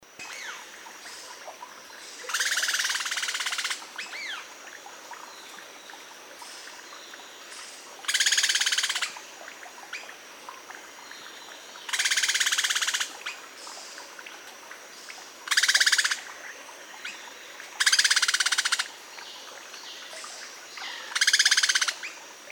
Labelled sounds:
East Amazonian Fire-eye (Pyriglena leuconota)
- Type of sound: call
- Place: Estação Ecológica de Murici, Alagoas, Brazil
- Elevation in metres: 110
- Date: 2004-03-21 08:13
- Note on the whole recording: humid forest - pair seen